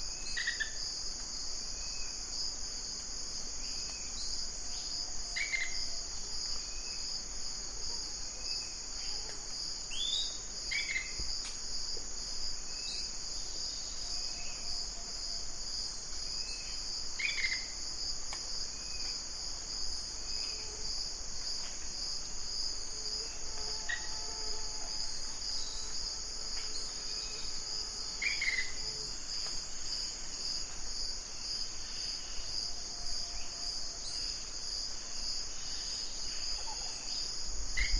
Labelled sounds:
Flammulated Bamboo Tyrant (Hemitriccus flammulatus)
- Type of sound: song